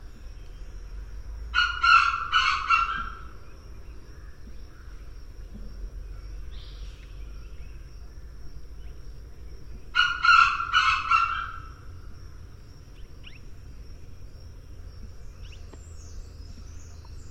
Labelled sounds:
Grey Junglefowl (Gallus sonneratii)
- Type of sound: call
- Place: Khotigao, Uttara Kannada, Goa, India
- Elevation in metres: 110
- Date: 2009-02-26 07:45